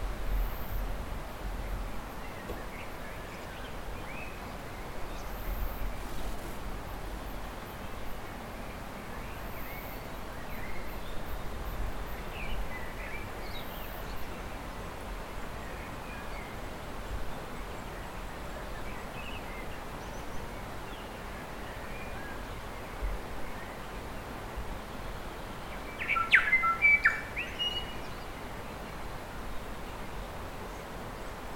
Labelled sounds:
New Zealand Bellbird (Anthornis melanura)
- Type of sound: song